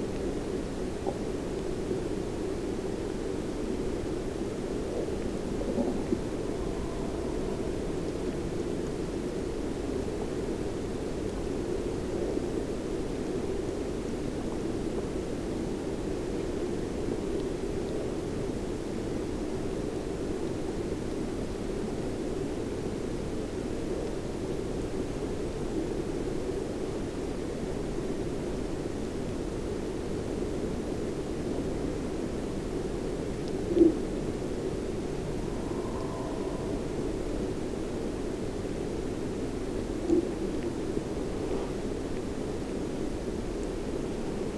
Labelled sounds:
Ural Owl (Strix uralensis)